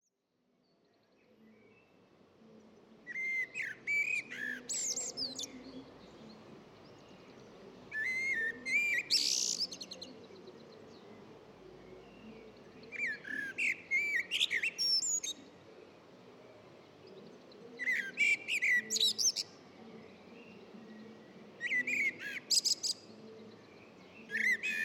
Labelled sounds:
Common Blackbird (Turdus merula)
- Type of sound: song
- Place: Arrondissement de Saint-Girons (near Seix), Ariège, Occitanie, Fouguere, France
- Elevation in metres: 550
- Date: 2023-05-07 16:54